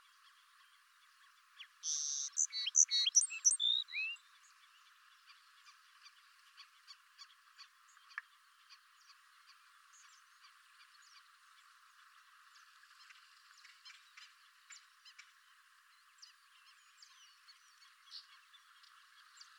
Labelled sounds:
Song Sparrow (Melospiza melodia)
- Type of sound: song
- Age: adult
- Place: Salina, Sinaloa, Mexico
- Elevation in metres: 0
- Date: 2020-06-19 09:30